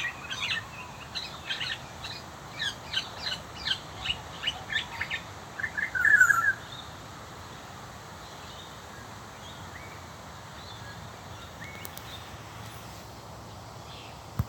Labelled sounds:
Olive-backed Oriole (Oriolus sagittatus)
- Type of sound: song